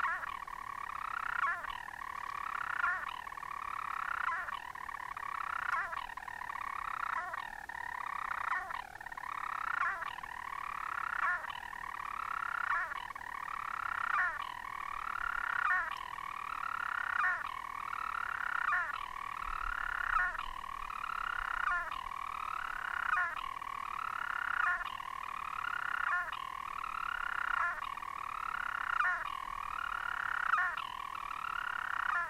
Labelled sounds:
European Storm Petrel (Hydrobates pelagicus)
- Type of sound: song